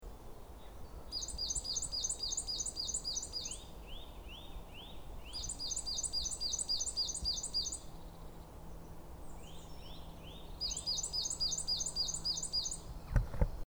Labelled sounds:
Coal Tit (Periparus ater)
- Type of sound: song
- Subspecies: britannicus
- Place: Great Britain, Nottinghamshire, England, United Kingdom
- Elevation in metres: 70
- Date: 2020-03-02 08:30
- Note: Song from bird near top of birch (also Nuthatch)